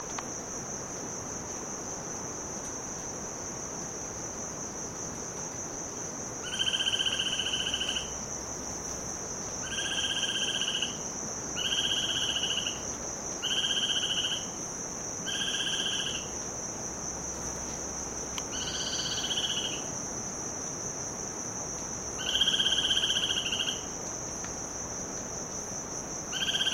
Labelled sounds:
White-crowned Tapaculo (Scytalopus atratus)
- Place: Paramo Sonson.Sonson. Antioquia., Colombia
- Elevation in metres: 1900
- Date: 2007-03-03